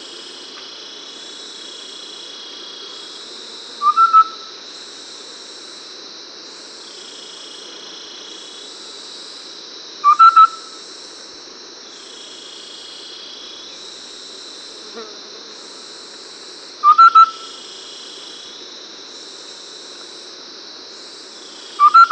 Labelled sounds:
Streak-breasted Scimitar Babbler (Pomatorhinus ruficollis)
- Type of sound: call